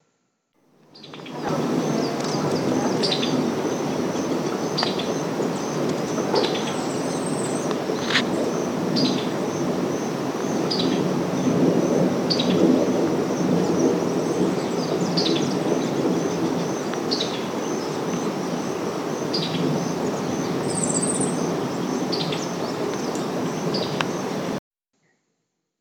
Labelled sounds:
Summer Tanager (Piranga rubra)
- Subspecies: rubra